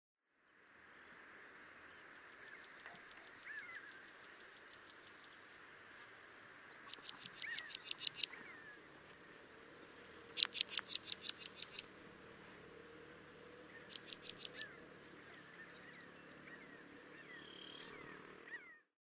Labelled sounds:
Karoo Prinia (Prinia maculosa)
- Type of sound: song
- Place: Sani Pass road, Kwazulu-Natal, South Africa
- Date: 2014-10-28 11:00